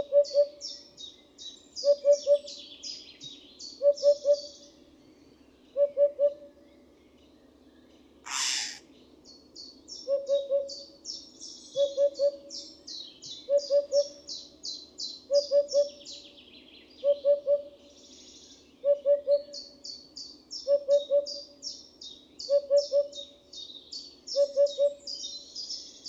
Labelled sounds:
Eurasian Hoopoe (Upupa epops)